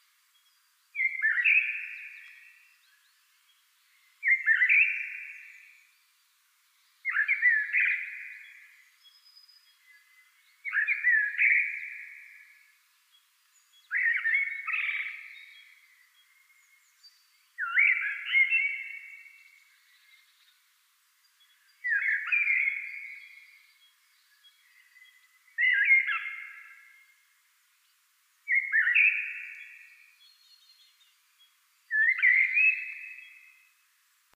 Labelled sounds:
Mistle Thrush (Turdus viscivorus)
- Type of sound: song